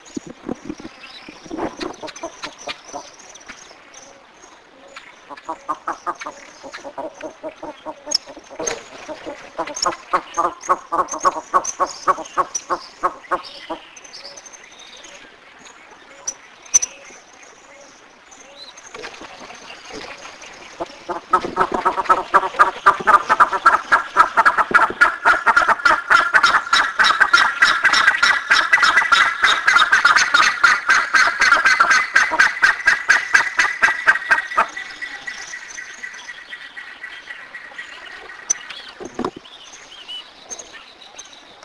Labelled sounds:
Buff-necked Ibis (Theristicus caudatus)
- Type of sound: song
- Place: Llanos - Hato El Cedral, Venezuela
- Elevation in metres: 50